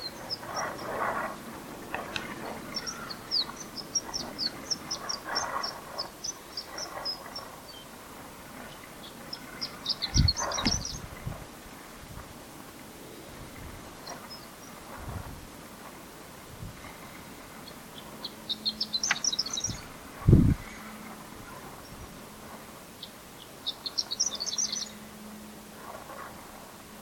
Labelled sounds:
Horned Lark (Eremophila alpestris)
- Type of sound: song
- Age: adult
- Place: Dublin Township (near Rockford), Mercer County, Ohio, United States
- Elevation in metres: 240
- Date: 2022-04-19 10:22
- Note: Bird singing from ground in cultivated field. Recorded from truck with engine turned off